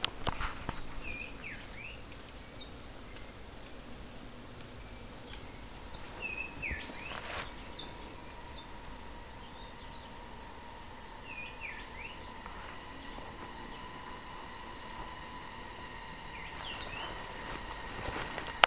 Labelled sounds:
Yellow-bellied Whistler (Pachycephala philippinensis)
- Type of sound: song
- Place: Mt Dulang Dulang Mindanao, Philippines
- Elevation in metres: 2150
- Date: 2018-05-22 08:30